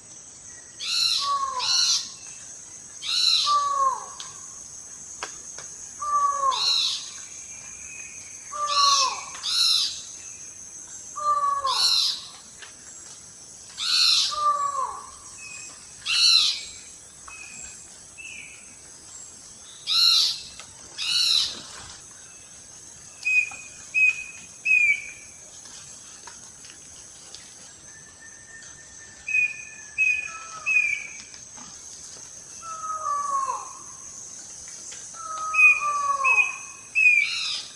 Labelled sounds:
Chestnut-backed Antbird (Poliocrania exsul)
- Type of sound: song